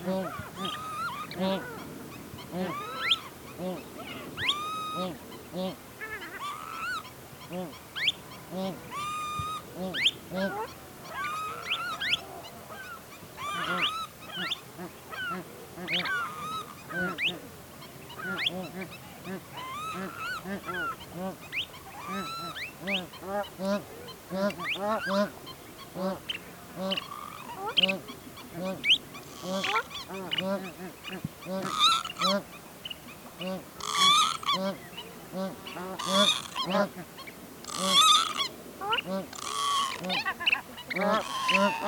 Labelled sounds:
Bar-headed Goose (Anser indicus)
- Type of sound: call